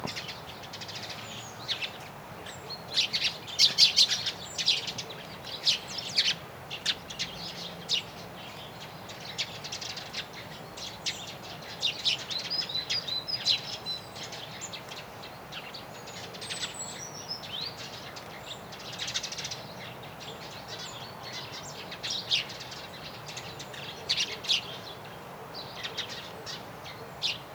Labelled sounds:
Eurasian Tree Sparrow (Passer montanus)